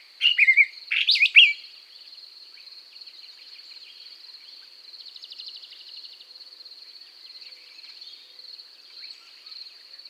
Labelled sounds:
Curve-billed Thrasher (Toxostoma curvirostre)
- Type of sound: song